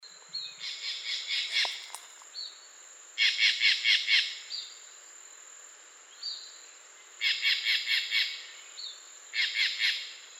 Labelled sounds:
Green Jay (Cyanocorax luxuosus)
- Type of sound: call
- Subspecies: confusus
- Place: Paval, Chiapas, Mexico
- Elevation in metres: 500
- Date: 2015-03-28 17:48
- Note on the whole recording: slight uncertainty in subspecies (versus vividus)